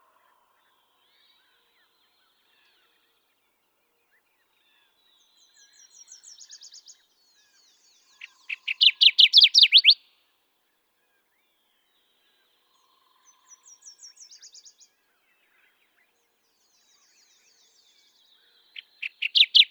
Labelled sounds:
Kirtland's Warbler (Setophaga kirtlandii)
- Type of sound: song